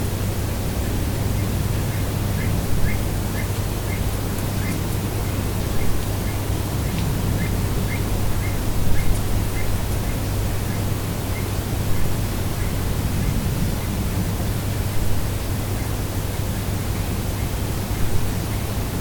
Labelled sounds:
Pied Avocet (Recurvirostra avosetta)
- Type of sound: nocturnal flight call
- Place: Amersfoort, Amersfoort, Utrecht, Netherlands
- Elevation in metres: 10
- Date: 2022-06-16 02:30